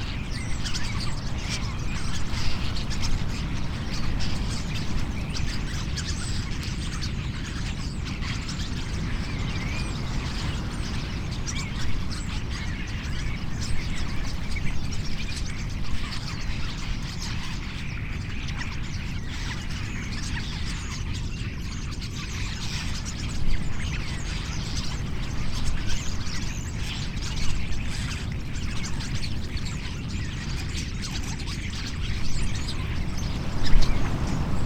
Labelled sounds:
Common Starling (Sturnus vulgaris)